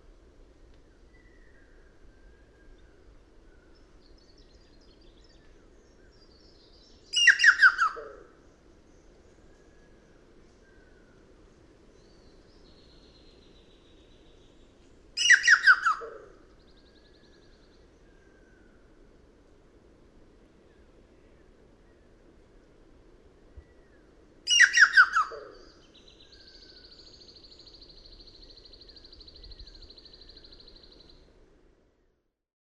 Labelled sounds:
Giant Coua (Coua gigas)
- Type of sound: song